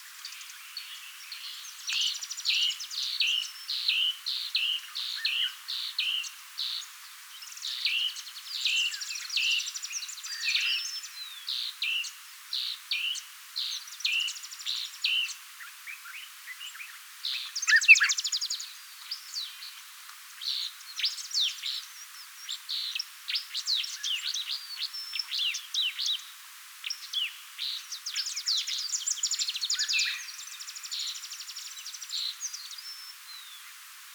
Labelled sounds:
Singing Cisticola (Cisticola cantans)
- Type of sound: call, song
- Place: Banda-cottage, forest edge, agricultur landscape, Mafwemiro forest, Mpwapwa, Dodoma Region, Tanzania
- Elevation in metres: 1866
- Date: 2019-06-21 06:45
- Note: High pass filter applied using Audacity as well as volume increase. For the time being uploaded as Cisticola cantans but ID is uncertain!